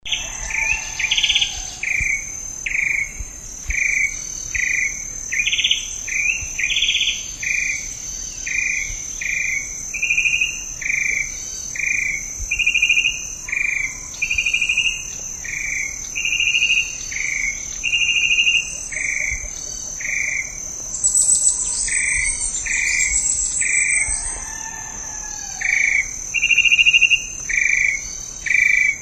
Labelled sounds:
Grey-backed Tailorbird (Orthotomus derbianus)
- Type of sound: song
- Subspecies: derbianus
- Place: Mount Makiling, Luzon, Philippines
- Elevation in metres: 600
- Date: 2010-03-14 09:30